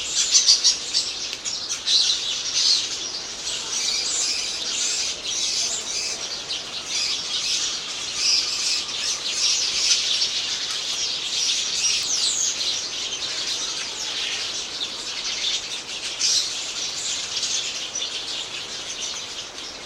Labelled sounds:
House Sparrow (Passer domesticus)
- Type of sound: call